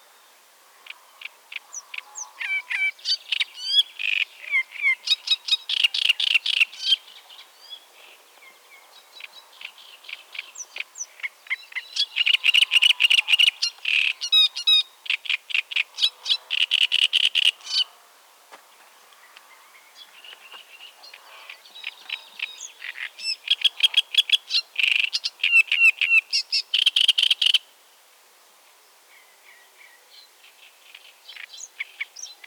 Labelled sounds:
Great Reed Warbler (Acrocephalus arundinaceus)
- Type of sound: song